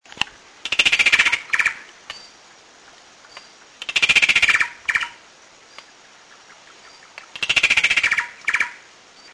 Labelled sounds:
Papyrus Gonolek (Laniarius mufumbiri)
- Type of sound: duet
- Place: Gashora, S. Rwanda, Rwanda
- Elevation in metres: 1330
- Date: 2010-06-13 12:30
- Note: Uncommon churry call from male, female responds as normal